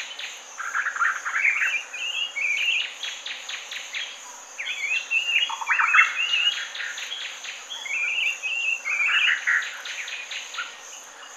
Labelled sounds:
East Coast Akalat (Sheppardia gunningi)
- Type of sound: song